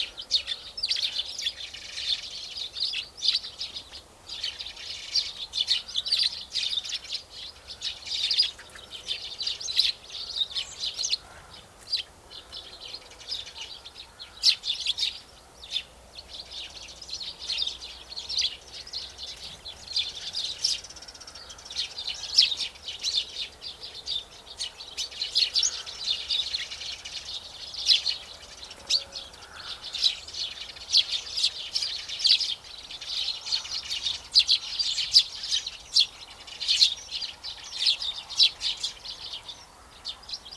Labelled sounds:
Eurasian Tree Sparrow (Passer montanus)
- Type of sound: call